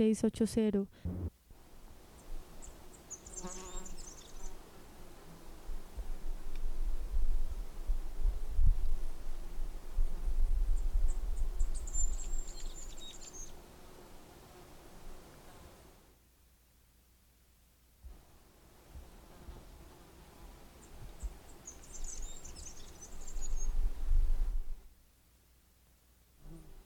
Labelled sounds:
Masked Flowerpiercer (Diglossa cyanea)